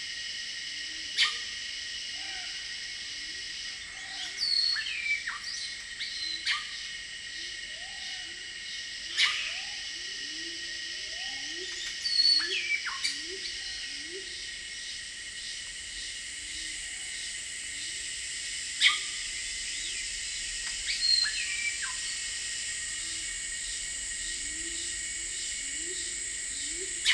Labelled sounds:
Tooth-billed Bowerbird (Scenopoeetes dentirostris)